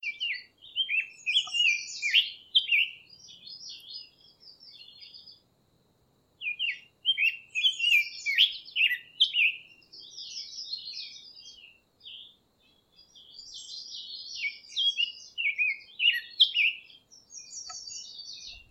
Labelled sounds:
Summer Tanager (Piranga rubra)
- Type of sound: song
- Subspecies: cooperi
- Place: Big Morongo Canyon Preserve, Morongo Valley, San Bernardino County, CA, United States
- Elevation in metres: 750
- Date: 2017-04-30 12:30